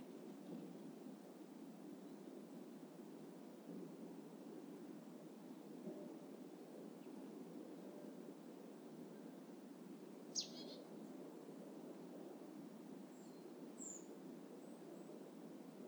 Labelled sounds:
Marsh Tit (Poecile palustris)
- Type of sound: call